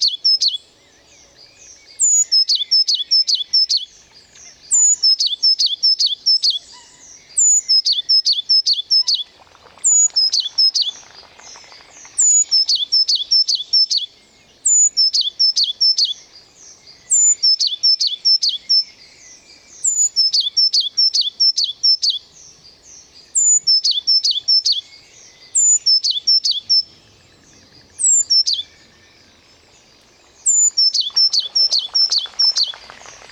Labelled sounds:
Great Tit (Parus major)